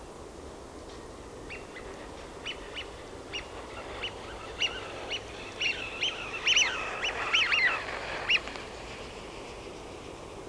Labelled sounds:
Eurasian Wigeon (Mareca penelope)
- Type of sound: flight call, nocturnal flight call
- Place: Tjele, Viborg Municipality, Central Denmark Region, Denmark
- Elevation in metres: 10
- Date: 2022-03-18 05:00